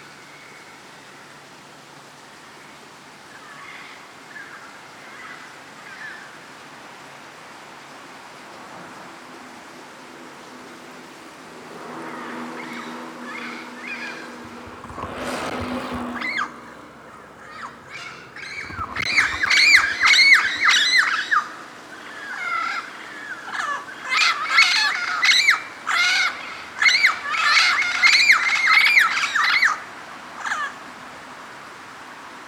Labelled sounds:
Yellow-headed Amazon (Amazona oratrix)
- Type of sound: call